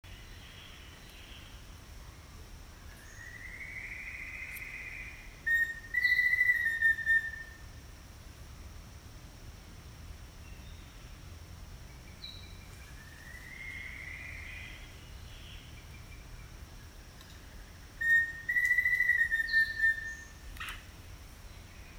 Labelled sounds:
Black-faced Antthrush (Formicarius analis)
- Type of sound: song
- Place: Centro de Investigación y Conservación de Río Los Amigos (CICRA), Peru
- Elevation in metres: 260
- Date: 2018-06-18 08:30